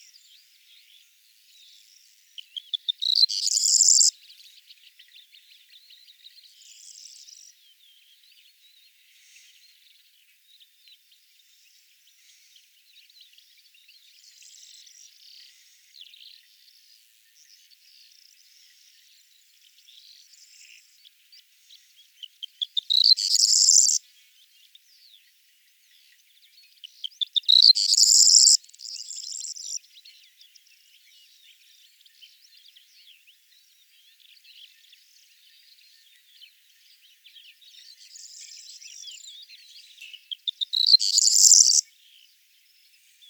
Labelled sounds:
Corn Bunting (Emberiza calandra)
- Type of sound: song
- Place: Tarquinia, Viterbo, Lazio, Italy
- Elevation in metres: 160
- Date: 2013-04-17 12:00